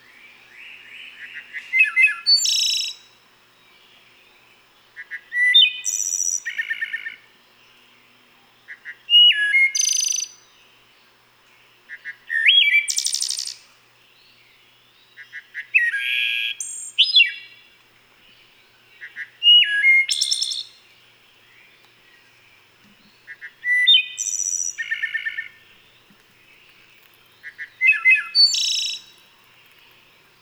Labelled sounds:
Wood Thrush (Hylocichla mustelina)
- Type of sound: dawn song